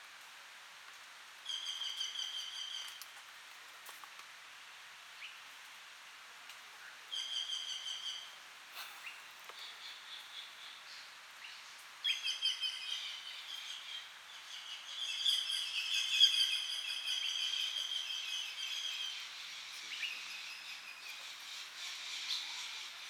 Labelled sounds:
Green Jay (Cyanocorax luxuosus)
- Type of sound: call
- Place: ZooMAT, Tuxtla Gutiérrez, Chiapas, Mexico
- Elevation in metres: 700
- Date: 2017-10-26 12:15